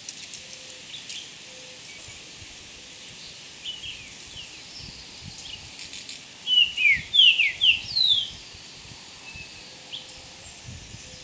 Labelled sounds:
Lesser Antillean Saltator (Saltator albicollis)
- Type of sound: song